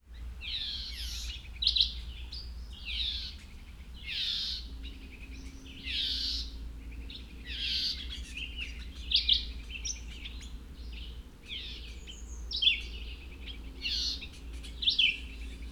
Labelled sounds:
Red-eyed Vireo (Vireo olivaceus)
- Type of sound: call, song
- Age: adult
- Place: Loyalist (near Prince Edward), Prince Edward County, Ontario, Canada
- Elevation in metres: 80
- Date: 2020-07-14 08:00
- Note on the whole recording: Spaced stereo EM172s, in thick shrubbery